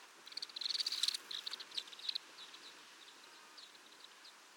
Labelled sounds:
Lapland Longspur (Calcarius lapponicus)
- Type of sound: alarm call, flight call
- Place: Vicq-sur-Mer, Manche, Normandie, France
- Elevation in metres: 0
- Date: 2020-10-23 17:00